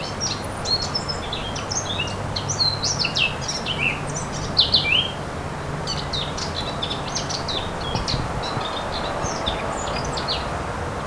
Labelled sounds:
Eurasian Blackcap (Sylvia atricapilla)
- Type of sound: song